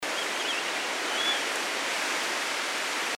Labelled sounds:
Red-legged Cormorant (Poikilocarbo gaimardi)
- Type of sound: flight call
- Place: Pucusana, Lima, Peru
- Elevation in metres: 280
- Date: 2015-08-11 07:30
- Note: Natural vocalizations from a bird as it departed from sea cliff